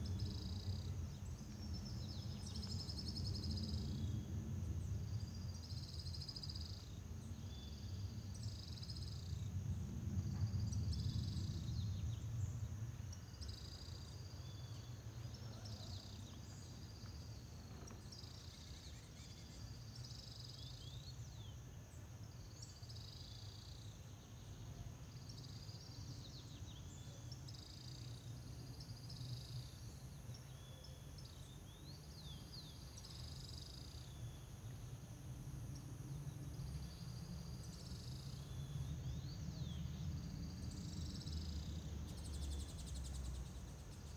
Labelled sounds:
Araucaria Tit-Spinetail (Leptasthenura setaria)
- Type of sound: call